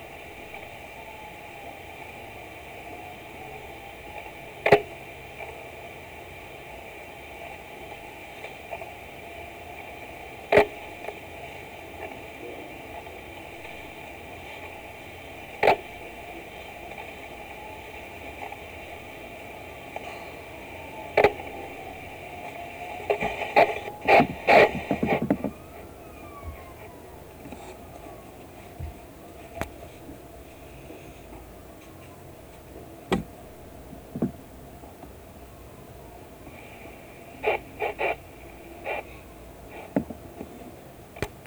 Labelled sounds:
Poecilimon martinae